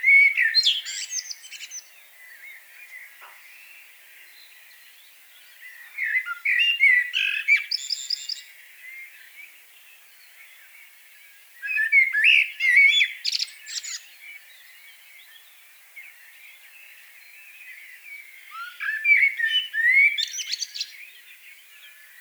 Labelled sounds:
Common Blackbird (Turdus merula)